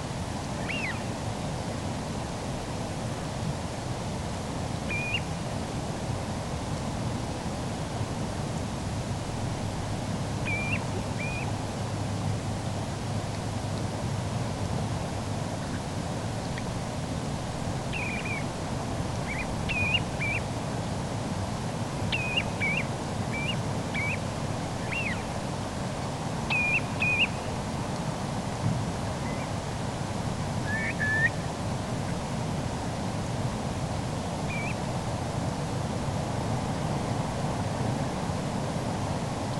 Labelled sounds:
Common Ringed Plover (Charadrius hiaticula)
- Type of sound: nocturnal flight call